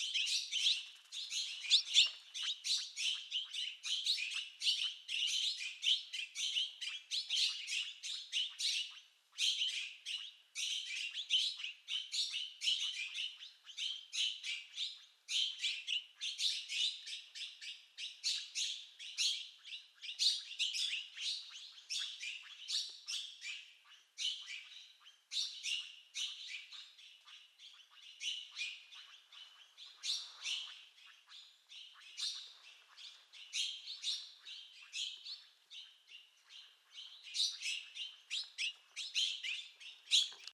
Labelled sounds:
Mexican Jay (Aphelocoma wollweberi)
- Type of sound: call